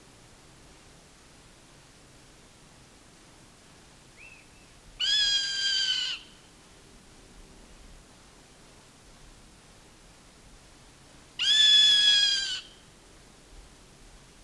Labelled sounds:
White-throated Hawk (Buteo albigula)
- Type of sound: call